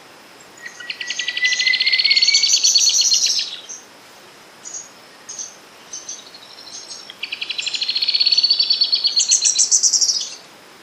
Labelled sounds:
Greenish Tyrannulet (Phyllomyias virescens)
- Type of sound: song